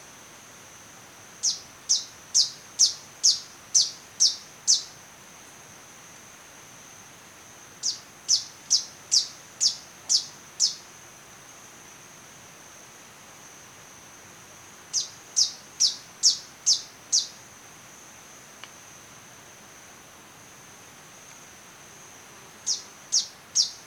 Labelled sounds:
Brown Violetear (Colibri delphinae)
- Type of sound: song